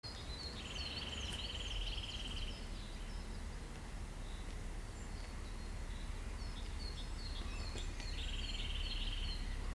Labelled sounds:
Eurasian Nuthatch (Sitta europaea)
- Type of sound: song
- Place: Guardiagrele, Provincia di Chieti, Abruzzo, Italy
- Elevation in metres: 950
- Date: 2016-04-03 17:30